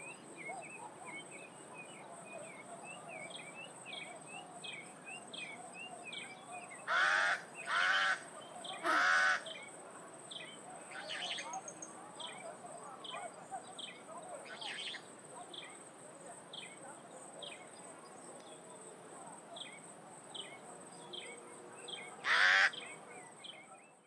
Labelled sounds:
Pied Crow (Corvus albus)
- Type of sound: call